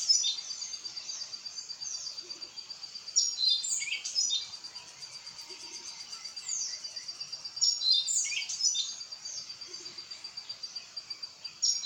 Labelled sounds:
Orange-billed Nightingale-Thrush (Catharus aurantiirostris)
- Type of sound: song